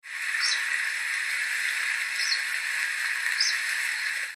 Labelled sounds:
Greenish Warbler (Phylloscopus trochiloides)
- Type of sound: call
- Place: h Germany D Meckenbeuren FN
- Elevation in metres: 435
- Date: 2001-07-15 11:00